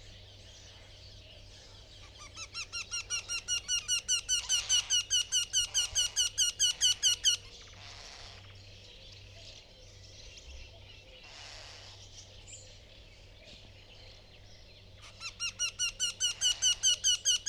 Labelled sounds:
Eurasian Wryneck (Jynx torquilla)
- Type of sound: song